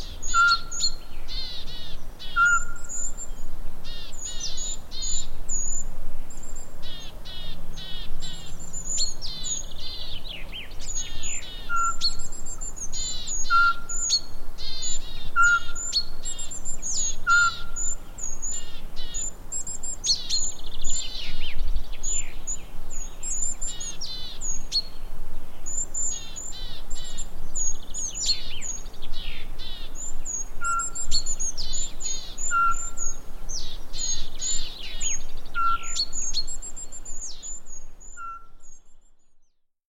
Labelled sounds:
Eurasian Pygmy Owl (Glaucidium passerinum)
- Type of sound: song